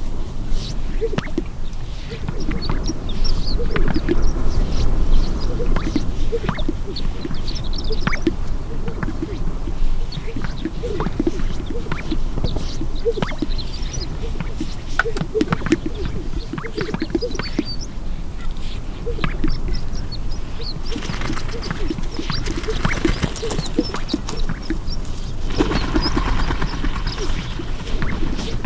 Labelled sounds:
Sage Grouse (Centrocercus urophasianus)
- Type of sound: song